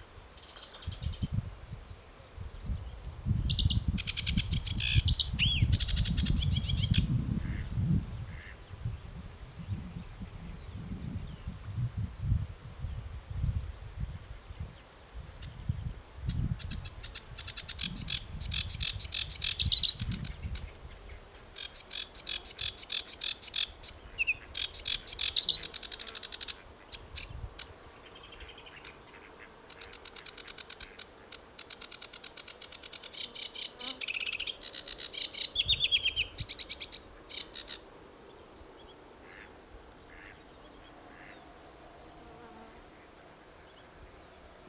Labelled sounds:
Sedge Warbler (Acrocephalus schoenobaenus)
- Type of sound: song
- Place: Strängnäs Municipality, Södermanlands län, Sweden
- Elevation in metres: 10
- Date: 2020-06-23 15:30